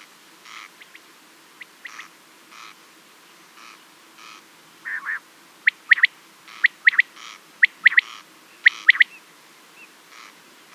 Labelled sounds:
Common Quail (Coturnix coturnix)
- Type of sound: song